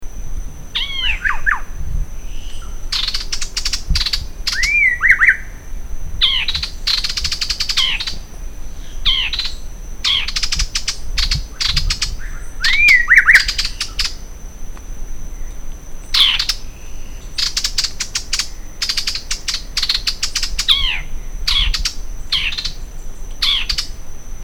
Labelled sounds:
Moustached Wren (Pheugopedius genibarbis)
- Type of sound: call, song
- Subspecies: genibarbis
- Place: Taquara - Belmonte, Bahia, Brazil
- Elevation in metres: 220
- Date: 2012-10-19 06:30
- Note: FNJV 29845 - Casa da Floresta